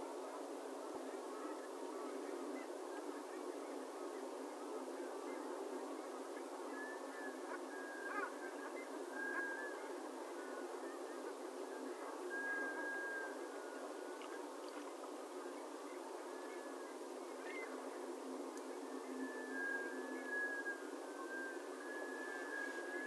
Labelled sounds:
Black Scoter (Melanitta americana)